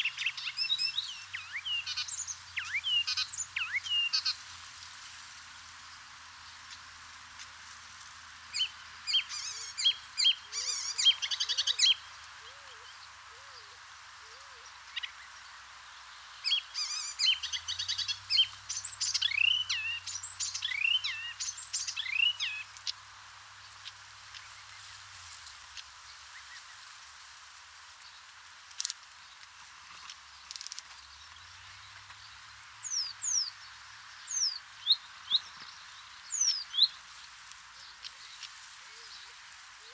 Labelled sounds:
Icterine Warbler (Hippolais icterina)
- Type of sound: song